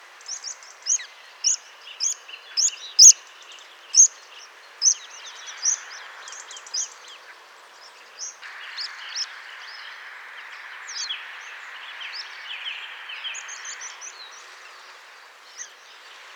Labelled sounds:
Water Pipit (Anthus spinoletta)
- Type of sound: flight call
- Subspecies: spinoletta
- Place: Gif-sur-Yvette, Essonne, Île-de-France, France
- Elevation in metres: 70
- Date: 2020-01-11 08:30